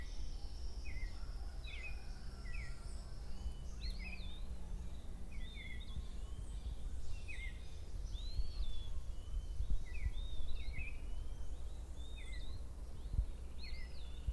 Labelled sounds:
Eastern Wood Pewee (Contopus virens)
- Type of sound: call, song
- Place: Ujarrás, Cantón de Paraíso, Cartago, Costa Rica
- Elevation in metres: 1000
- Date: 2015-09-21 06:11
- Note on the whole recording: Two individuals perched 8m from each other and at times interacting with one another, 10m up in shade trees (Cordia alliodora) of small coffee farm